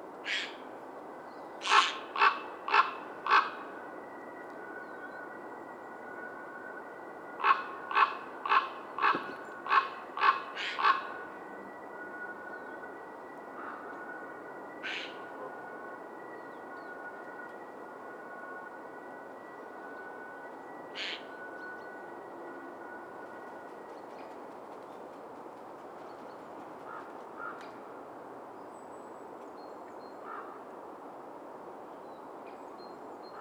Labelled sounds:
Northern Raven (Corvus corax)
- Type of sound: call